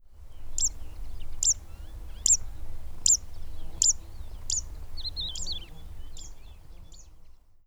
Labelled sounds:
Zitting Cisticola (Cisticola juncidis)
- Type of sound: song
- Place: Valencia de Don Juan (near Alcuetas), León, Castilla y León, Spain
- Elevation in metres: 850
- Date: 2024-02-20 13:44